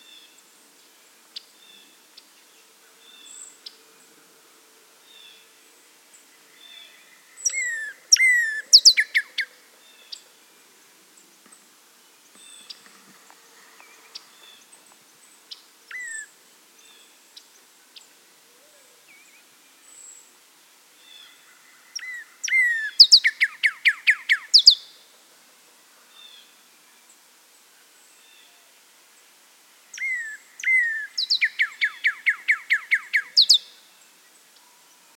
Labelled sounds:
Northern Cardinal (Cardinalis cardinalis)
- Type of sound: song